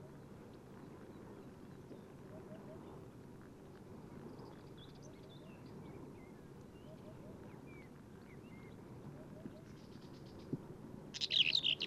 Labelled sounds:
Western Black-eared Wheatear (Oenanthe hispanica)
- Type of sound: song